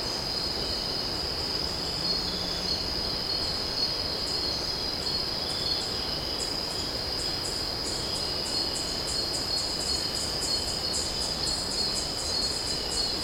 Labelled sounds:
Wattled Guan (Aburria aburri)
- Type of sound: song